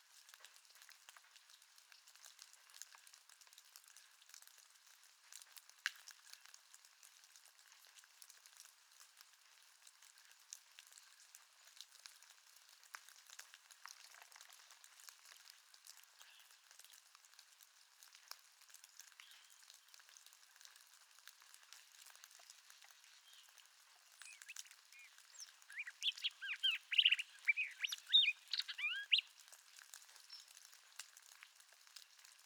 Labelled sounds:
Curve-billed Thrasher (Toxostoma curvirostre)
- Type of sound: song